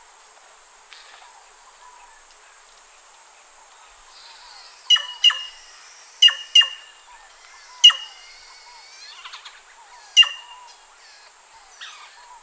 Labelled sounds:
White-naped Jay (Cyanocorax cyanopogon)
- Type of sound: canto